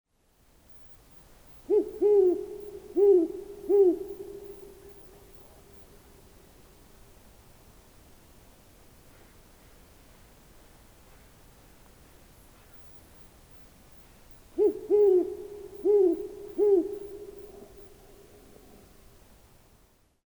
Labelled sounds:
Great Horned Owl (Bubo virginianus)
- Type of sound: song
- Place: Lake McDaniel, Yakima Co., WA, United States
- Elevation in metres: 1064
- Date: 2009-08-15 23:30
- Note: Presumed female